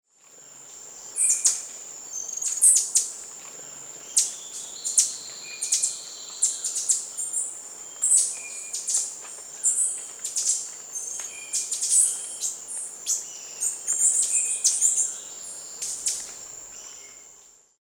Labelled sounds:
Tawny-crested Tanager (Tachyphonus delatrii)
- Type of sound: call, calls
- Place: Esmeraldas: Playa de Oro, village and vicinity, Río Santiago, Ecuador
- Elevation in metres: 130
- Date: 1997-11-26